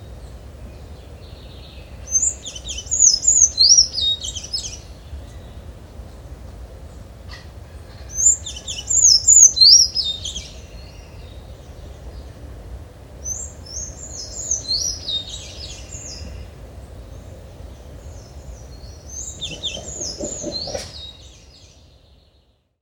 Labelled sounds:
Sayaca Tanager (Thraupis sayaca)
- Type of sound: song